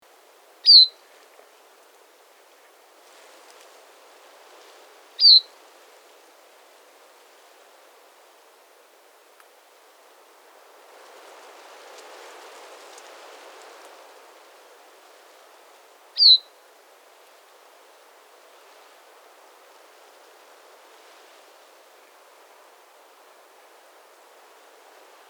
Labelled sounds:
Bicknell's Thrush (Catharus bicknelli)
- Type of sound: call
- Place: Jefferson Notch, Coos Co., New Hampshire, United States
- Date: 2008-06-24 19:00